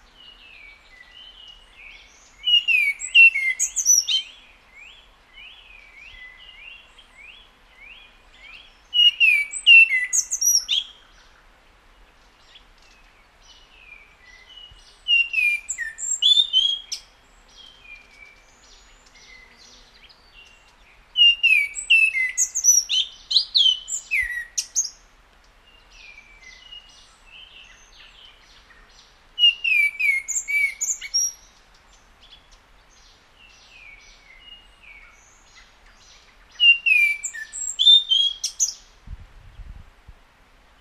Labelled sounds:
Orange Ground Thrush (Geokichla gurneyi)
- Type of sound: song